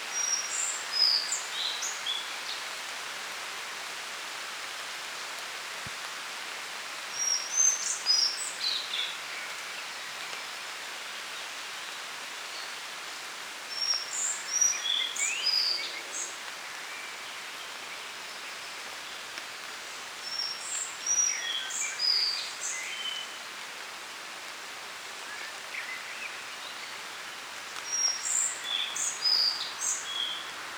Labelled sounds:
Collared Flycatcher (Ficedula albicollis)
- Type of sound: song